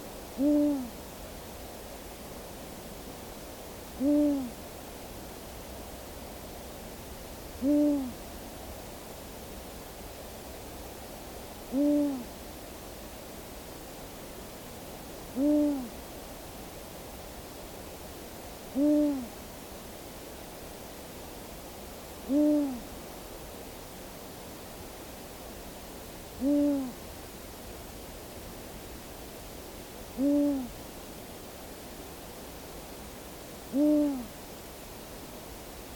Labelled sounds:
Long-eared Owl (Asio otus)
- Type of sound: song